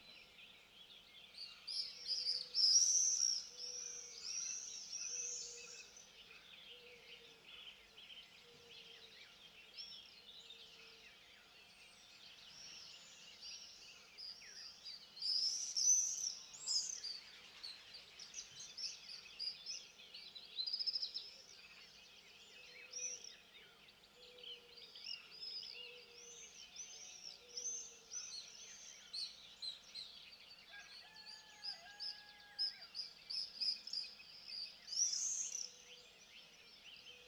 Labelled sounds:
Common Swift (Apus apus)
- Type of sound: flight call